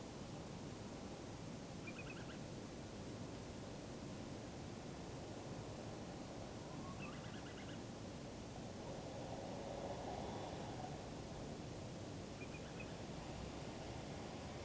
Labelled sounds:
Eurasian Whimbrel (Numenius phaeopus)
- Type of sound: nocturnal flight call
- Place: Moeskroen, Henegouwen, Waals Gewest, Belgium
- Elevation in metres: 30
- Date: 2020-05-03 02:15